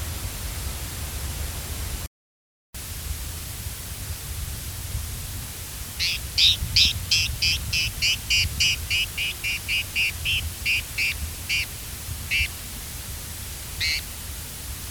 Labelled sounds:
Steinbach's Canastero (Pseudasthenes steinbachi)
- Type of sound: call